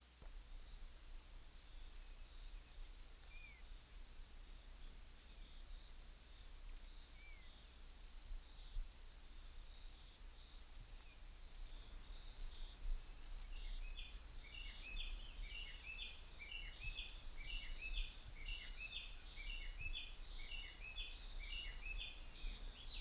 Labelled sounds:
Lesser Violetear (Colibri cyanotus)
- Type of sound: dawn song, song
- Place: Parque Regional Barbas-Bremen, Filandia, Quindio. Sector Bremen-La Popa, Colombia
- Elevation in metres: 1800
- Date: 2007-11-12 06:50